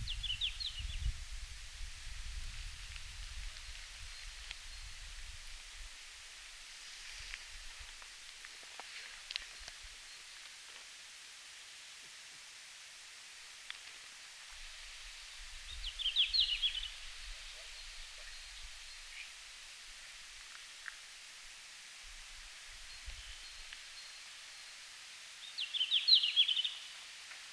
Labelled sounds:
Red-flanked Bluetail (Tarsiger cyanurus)
- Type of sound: song